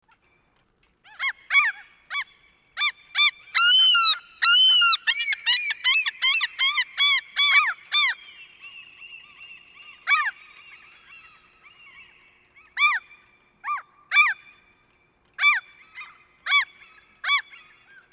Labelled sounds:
Short-billed Gull (Larus brachyrhynchus)
- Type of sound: call
- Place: Wye Lake, Watson Lake, Yukon, Canada
- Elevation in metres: 700
- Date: 2014-06-02 23:20
- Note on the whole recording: natural vocalizations; various calls from a group of thirty or so gulls perched on some buildings near the lake